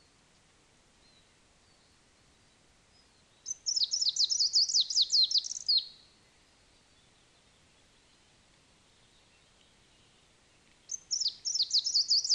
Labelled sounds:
Greenish Warbler (Phylloscopus trochiloides)
- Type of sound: song